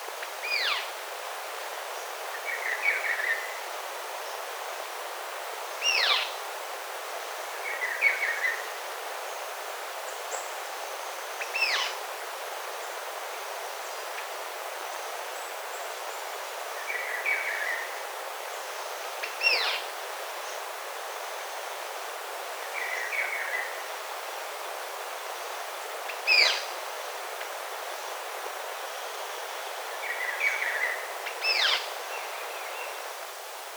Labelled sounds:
East Amazonian Fire-eye (Pyriglena leuconota)
- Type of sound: song